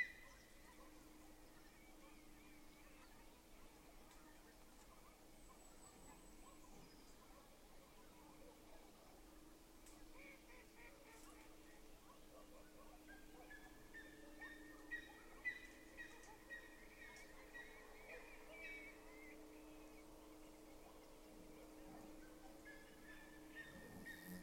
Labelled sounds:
Greater Spotted Eagle (Clanga clanga)
- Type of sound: call